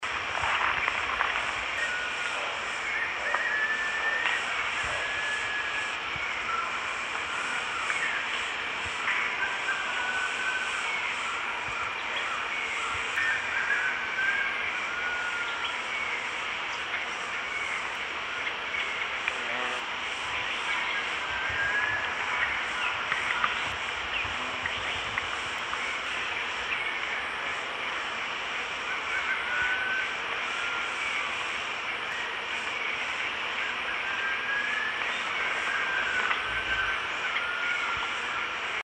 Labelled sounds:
Western Striolated Puffbird (Nystalus obamai)
- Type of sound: song
- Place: Parque Estadual Chandless, Santa Rosa do Purus, Acre, Brazil
- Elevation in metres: 260
- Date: 2008-08-03 8:57